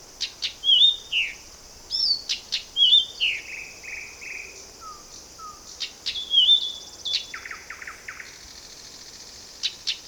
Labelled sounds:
Blyth's Reed Warbler (Acrocephalus dumetorum)
- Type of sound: song
- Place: Enköping Municipality, Uppsala län, Sweden
- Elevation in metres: 30
- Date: 2021-06-11 22:30
- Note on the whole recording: High pass filter 300 khz